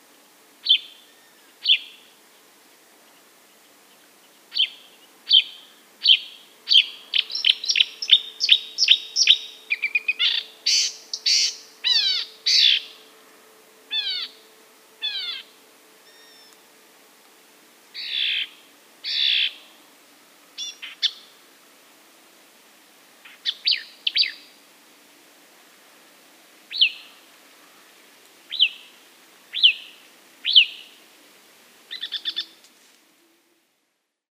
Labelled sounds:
Marsh Warbler (Acrocephalus palustris)
- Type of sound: song